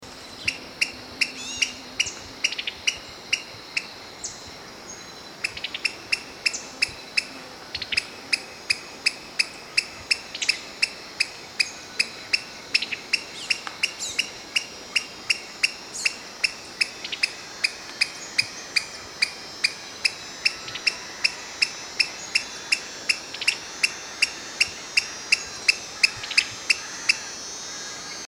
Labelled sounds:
Helmeted Pygmy Tyrant (Lophotriccus galeatus)
- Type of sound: call
- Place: Uiramutã, State of Roraima, Brazil
- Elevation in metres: 1600
- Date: 2019-12-09 07:00